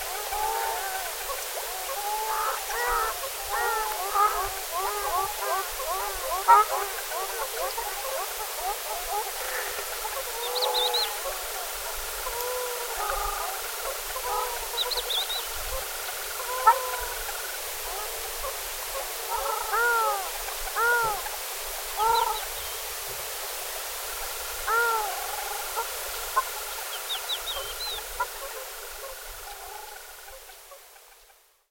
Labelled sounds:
Ruddy Shelduck (Tadorna ferruginea)
- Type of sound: call